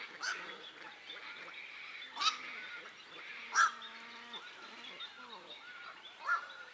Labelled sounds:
Black-crowned Night Heron (Nycticorax nycticorax)
- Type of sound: flight call
- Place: Arrondissement de Mons (near Hensies), Hainaut, Wallonia, Belgium
- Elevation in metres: 20
- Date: 2021-06-06 22:20
- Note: 3 in flight